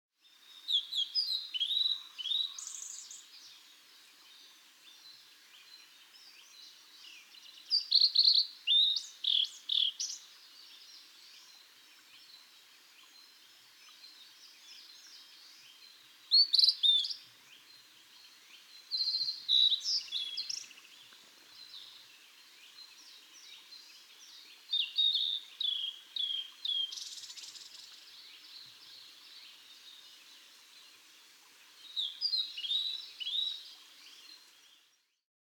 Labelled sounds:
Blue-and-white Flycatcher (Cyanoptila cyanomelana)
- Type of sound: song
- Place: Karuizawa forest, Nagano Prefecture, Japan
- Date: 2015-05-18 6:00